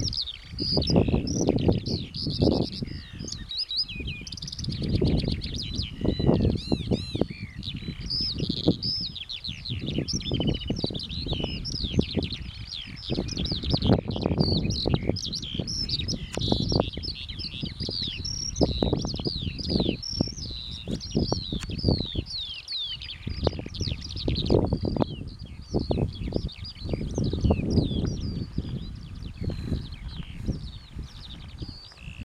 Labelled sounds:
Eurasian Skylark (Alauda arvensis)